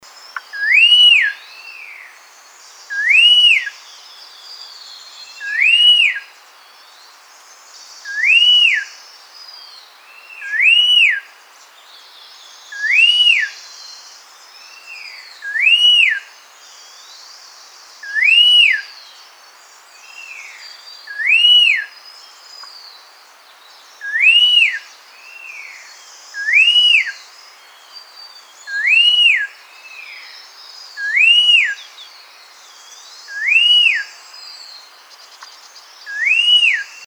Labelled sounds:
Red-winged Laughingthrush (Trochalopteron formosum)
- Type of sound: song
- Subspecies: formosum
- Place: Longcanggou, Yingjing, Sichuan, China
- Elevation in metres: 1800
- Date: 2014-06-01 08:46
- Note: Different bird to XC183662